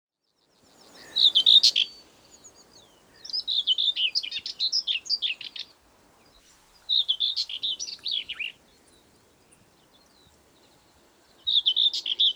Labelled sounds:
Common Whitethroat (Curruca communis)
- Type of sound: song
- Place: Stange, Hedmark, Norway
- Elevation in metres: 150
- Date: 2017-07-02 08:20